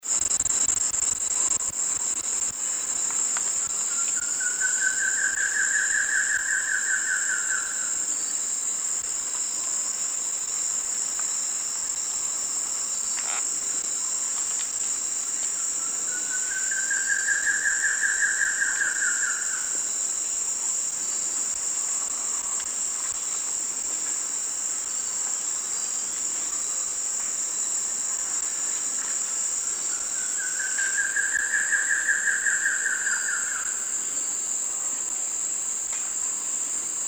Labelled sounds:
Buff-throated Woodcreeper (Xiphorhynchus guttatus)
- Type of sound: song
- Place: São Gabriel da Cachoeira, Amazonas, Brazil
- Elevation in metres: 70
- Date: 1998-12-18 16:30